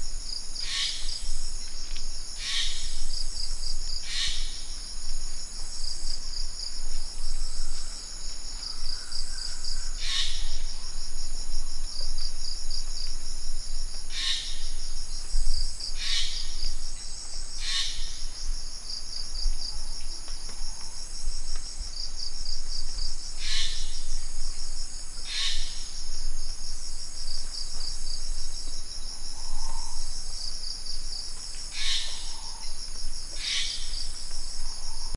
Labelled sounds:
Hair-crested Drongo (Dicrurus hottentottus)
- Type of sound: call